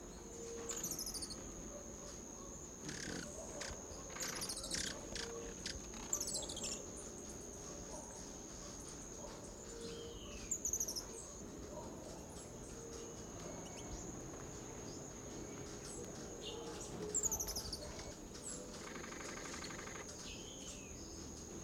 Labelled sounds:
Bronzy Hermit (Glaucis aeneus)
- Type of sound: call
- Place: Pedro Vicente Maldonado, Pedro Vicente Maldonado, Pichincha, Ecuador
- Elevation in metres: 600
- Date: 2023-10-14 17:30
- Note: at feeder